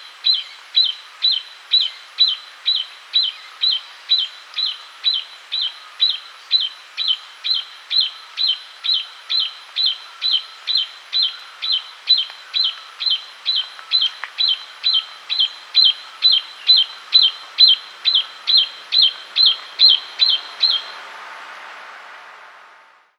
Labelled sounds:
Hill Prinia (Prinia superciliaris)
- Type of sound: song